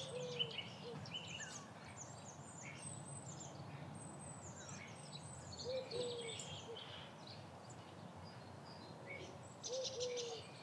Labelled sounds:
Common Starling (Sturnus vulgaris)